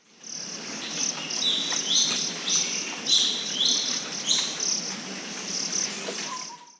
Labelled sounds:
Jerdon's Leafbird (Chloropsis jerdoni)
- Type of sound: song
- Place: Sinharaja Forest Reserve, Sri Lanka
- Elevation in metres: 650
- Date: 2014-05-29 08:30